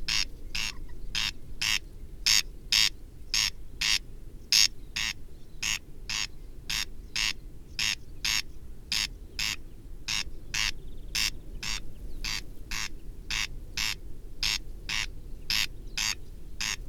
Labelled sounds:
Corn Crake (Crex crex)
- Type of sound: song